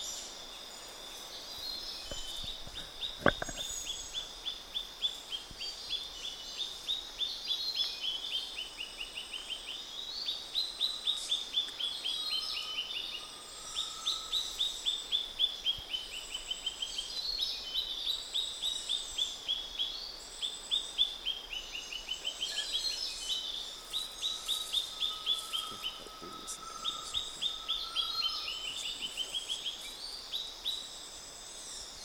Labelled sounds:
Scaly-throated Leaftosser (Sclerurus guatemalensis)
- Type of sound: song
- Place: TCU Research Station, Costa Rica
- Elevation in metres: 600
- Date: 2011-05-20 06:00